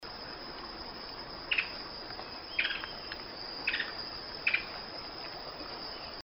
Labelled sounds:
Rusty-fronted Tody-Flycatcher (Poecilotriccus latirostris)
- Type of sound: song
- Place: Finca San Jorge, Morelia/Caquetá, Colombia
- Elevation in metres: 240
- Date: 2020-09-25 16:30